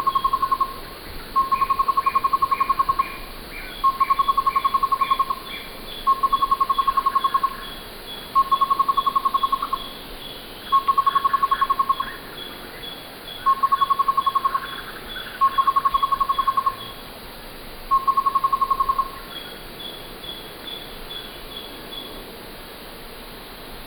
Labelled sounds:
Yellow-rumped Tinkerbird (Pogoniulus bilineatus)
- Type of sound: song